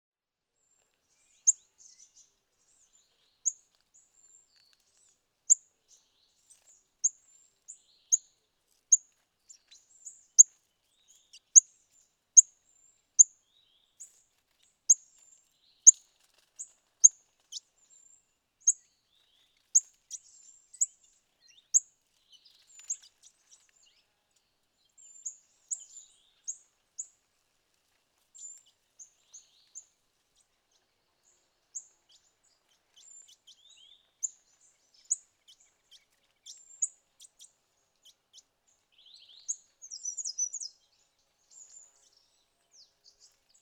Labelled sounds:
Ashy-throated Warbler (Phylloscopus maculipennis)
- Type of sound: call
- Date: 2019-04-20 5:56